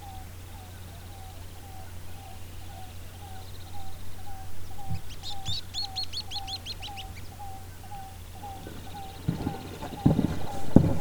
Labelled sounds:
Straight-billed Earthcreeper (Ochetorhynchus ruficaudus)
- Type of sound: dawn song